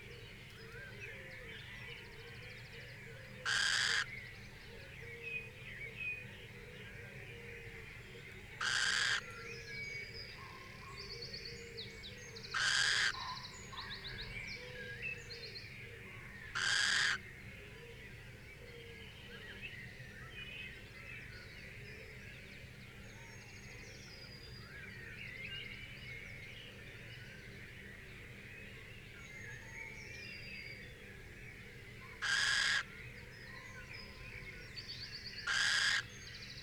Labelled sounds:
Little Owl (Athene noctua)
- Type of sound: call